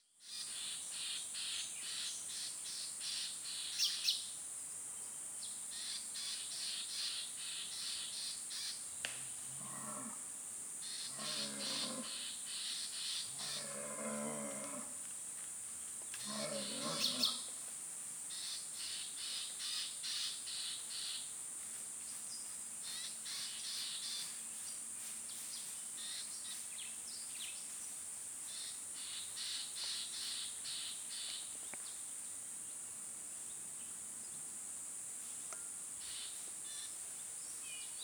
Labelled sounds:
Algerian Nuthatch (Sitta ledanti)
- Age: adult
- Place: Chahna, Taher, Jijel Province, Algeria
- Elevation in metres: 1000
- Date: 2021-06-21 10:35